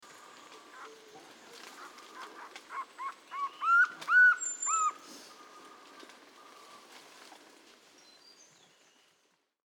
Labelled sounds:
Brown Mesite (Mesitornis unicolor)
- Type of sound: song
- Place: Ranomafana trail, Ranomafana NP, Fianarantsoa Prov., Madagascar
- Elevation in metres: 1000
- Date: 2015-11-01 08:22